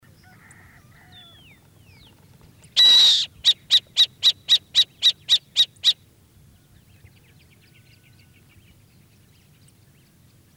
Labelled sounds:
Burrowing Owl (Athene cunicularia)
- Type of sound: call
- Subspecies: nanodes
- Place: Guayas: "Ecuasal", near Salinas, Santa Elena Peninsula, Ecuador
- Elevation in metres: 10
- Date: 2003-01-17 08:30